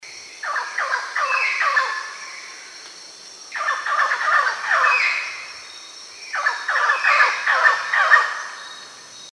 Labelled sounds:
Red-browed Amazon (Amazona rhodocorytha)
- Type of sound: call
- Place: Parque Nacional do Monte Pascoal, Porto Seguro, Bahia, Brazil
- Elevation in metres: 160
- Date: 2012-07-17 16:43
- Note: DCB 658-14c